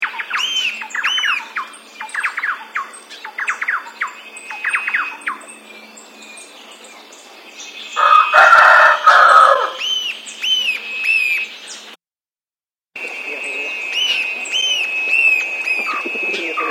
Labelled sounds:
Narrow-billed Woodcreeper (Lepidocolaptes angustirostris)
- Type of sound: call
- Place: Lomas de Arena, Santa Cruz, Bolivia
- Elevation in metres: 350
- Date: 1997-09-29 9:00